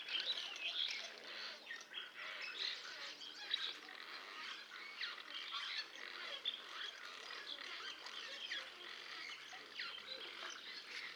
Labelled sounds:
American Cliff Swallow (Petrochelidon pyrrhonota)
- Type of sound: call